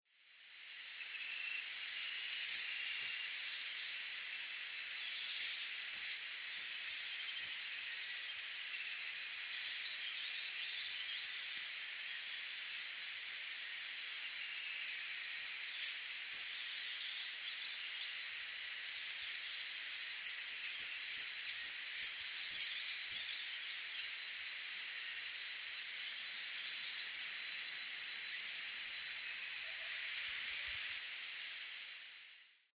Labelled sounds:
Yellow-throated Bush Tanager (Chlorospingus flavigularis)
- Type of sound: call
- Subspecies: flavigularis
- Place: Napo: lower Cordillera de los Huacamayos, Ecuador
- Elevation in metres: 1350